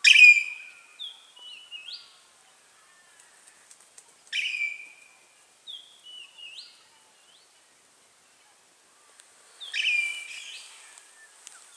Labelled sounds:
Grey Currawong (Strepera versicolor)
- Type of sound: call